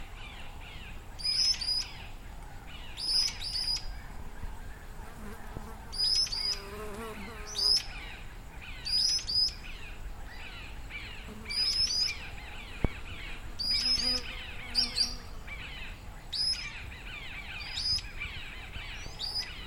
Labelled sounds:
Meyer's Parrot (Poicephalus meyeri)
- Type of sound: call
- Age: juvenile
- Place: Manyoni, Singida, Tanzania
- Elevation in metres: 1400
- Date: 2014-07-31 18:35
- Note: Calls of 2 juveniles still parents-depending. Adult calling at 00:15